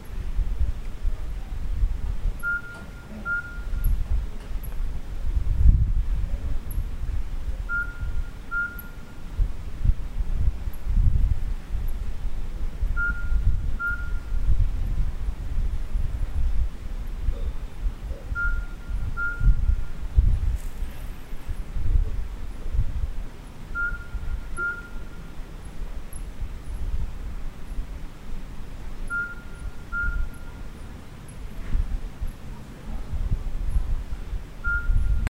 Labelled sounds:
Mountain Scops Owl (Otus spilocephalus)
- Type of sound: call